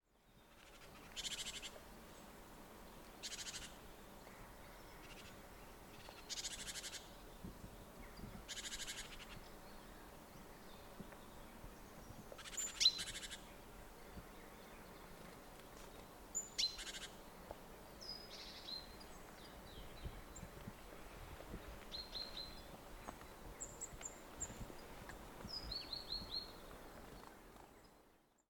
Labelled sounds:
Great Tit (Parus major)
- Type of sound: call
- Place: Meteora (general area), Greece
- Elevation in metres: 320
- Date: 2021-10-20 08:00
- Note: Two birds calling by roadside